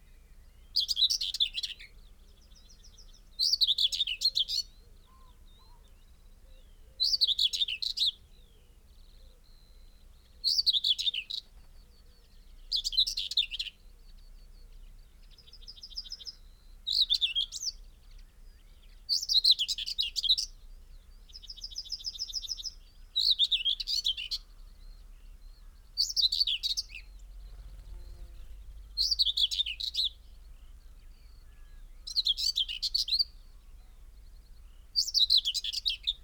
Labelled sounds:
Common Whitethroat (Curruca communis)
- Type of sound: song